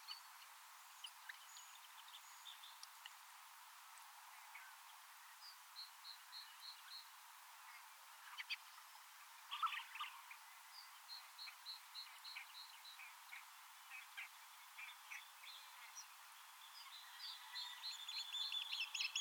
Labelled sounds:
Eurasian Oystercatcher (Haematopus ostralegus)